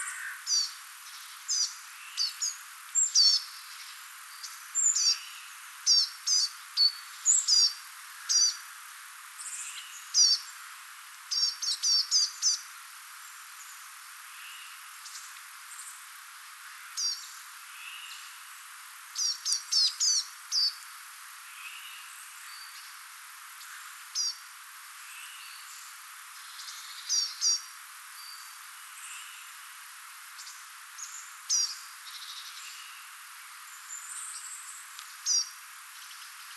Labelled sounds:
Coal Tit (Periparus ater)
- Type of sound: call